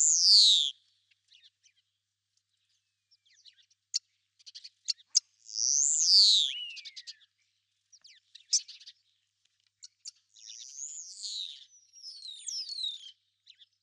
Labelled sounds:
Spotless Starling (Sturnus unicolor)